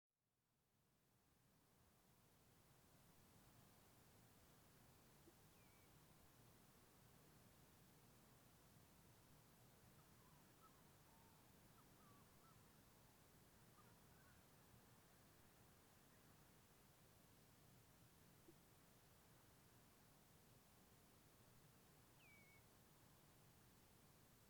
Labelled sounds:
Common Redshank (Tringa totanus)
- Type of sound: nocturnal flight call
- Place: Rùm, Highland Council, Scotland, United Kingdom
- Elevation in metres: 10
- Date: 2022-08-15 23:24